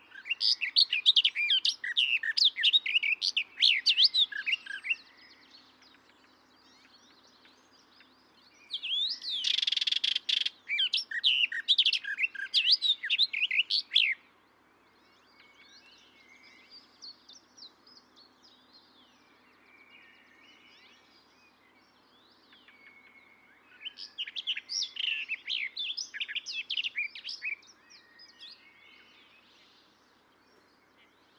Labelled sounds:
Barred Warbler (Curruca nisoria)
- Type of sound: song